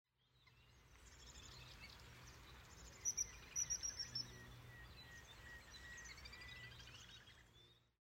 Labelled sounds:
Common Kingfisher (Alcedo atthis)
- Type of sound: call, flight call
- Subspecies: atthis
- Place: Vallès Oriental (near Lliçà d'Amunt), Barcelona, Catalunya, Spain
- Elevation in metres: 110
- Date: 2022-04-14 10:00